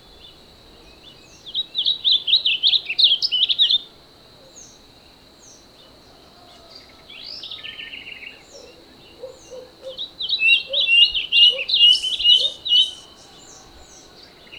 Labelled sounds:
Striped Cuckoo (Tapera naevia)
- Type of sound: call